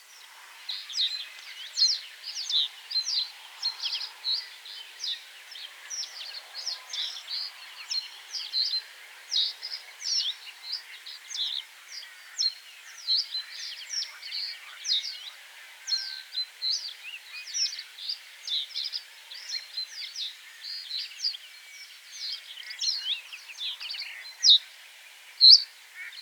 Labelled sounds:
Common Reed Bunting (Emberiza schoeniclus)
- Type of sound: song